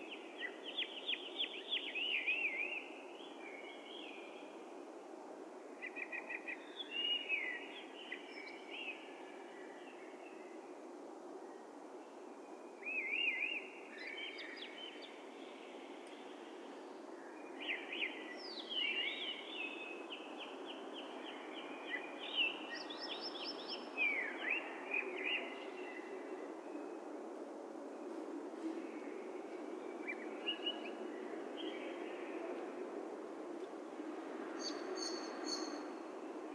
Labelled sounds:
Chinese Blackbird (Turdus mandarinus)
- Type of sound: dawn song